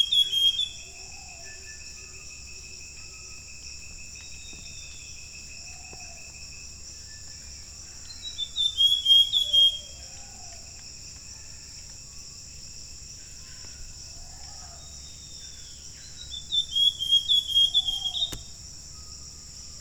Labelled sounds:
Blue-black Grosbeak (Cyanoloxia cyanoides)
- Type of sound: song